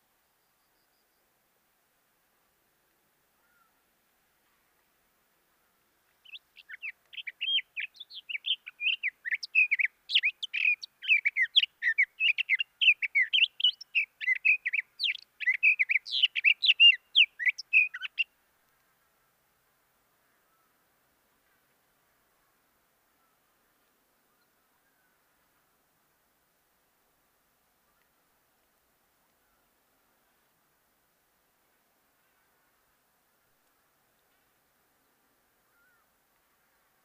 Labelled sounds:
Sage Thrasher (Oreoscoptes montanus)
- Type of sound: song